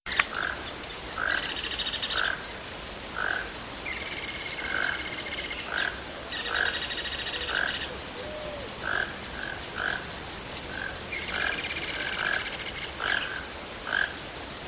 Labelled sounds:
Shrike-like Tanager (Neothraupis fasciata)
- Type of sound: call
- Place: Alto Araguaia, Mato Grosso, Brazil
- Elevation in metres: 650
- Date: 2013-08-19 17:00